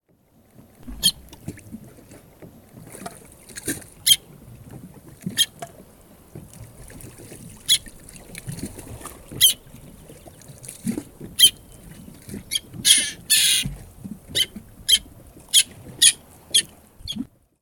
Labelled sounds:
Black-naped Tern (Sterna sumatrana)
- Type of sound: alarm call
- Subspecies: sumatrana
- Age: adult
- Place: Tioman Island, Pahang, Malaysia
- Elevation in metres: 70
- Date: 2022-04-24 10:00
- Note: I used a kayak to get closer to Terns, so can heard the waves in my record